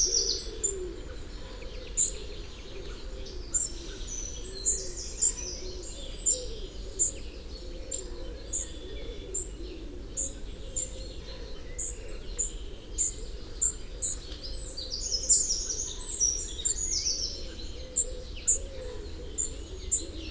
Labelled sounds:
Spotted Flycatcher (Muscicapa striata)
- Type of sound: call
- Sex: male
- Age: juvenile
- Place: Ryedale District (near East Lutton), North Yorkshire, England, United Kingdom
- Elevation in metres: 90
- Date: 2011-07-30 07:45
- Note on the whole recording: Spotted flycatcher calls ... not filtered ... parabolic ... recorded close to nest site ... adult coming in occasionally to feed nestlings